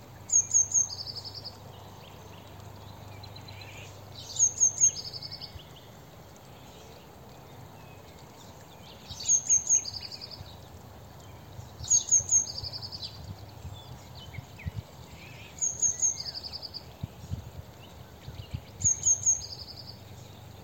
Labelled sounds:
Eurasian Blue Tit (Cyanistes caeruleus)
- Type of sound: song